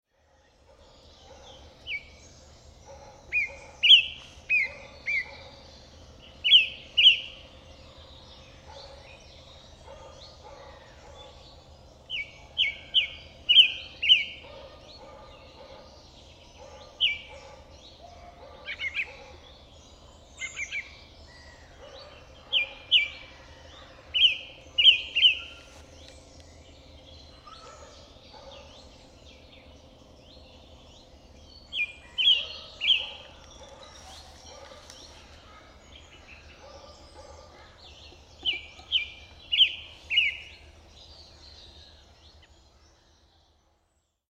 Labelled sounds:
Song Thrush (Turdus philomelos)
- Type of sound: song, subsong
- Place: Praia de Mañóns, Boiro, Galicia, Spain
- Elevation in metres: 0
- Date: 2022-11-26 10:00
- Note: Probably the same bird than XC764159